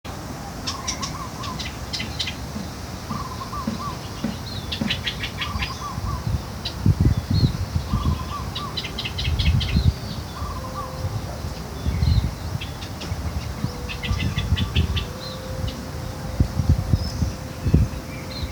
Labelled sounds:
Streak-eared Bulbul (Pycnonotus conradi)
- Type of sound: call
- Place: Tambon Sai Ma, Amphoe Mueang Nonthaburi, Chang Wat Nonthaburi, Thailand
- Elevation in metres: 10
- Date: 2017-12-21 8:30